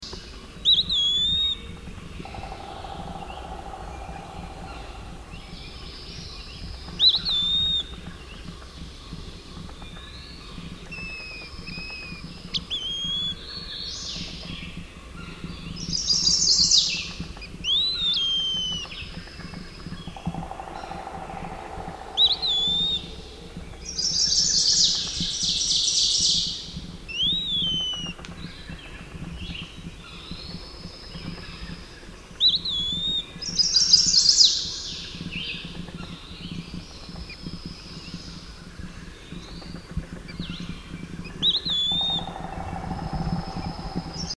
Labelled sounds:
Eastern Wood Pewee (Contopus virens)
- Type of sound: song
- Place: Caroline (near Brooktondale), Tompkins County, New York, United States
- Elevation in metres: 460
- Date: 2018-06-17 07:30